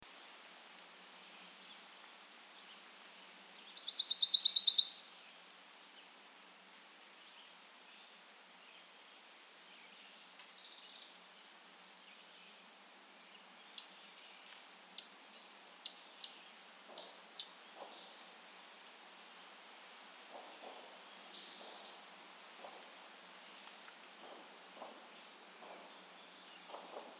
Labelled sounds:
Cerulean Warbler (Setophaga cerulea)
- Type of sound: call, song
- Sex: male
- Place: Lowell Park, Dixon, Lee County, Illinois, United States
- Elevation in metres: 240
- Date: 2018-06-16 09:57
- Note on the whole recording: Two-part song with calls interspersed throughout. At ~4:20, the bird flies to the next tree, so the volume drops for the remainder of the recording